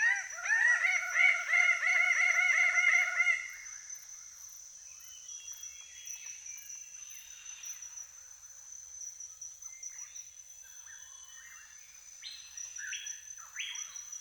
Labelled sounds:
Red Bird-of-paradise (Paradisaea rubra)
- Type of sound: song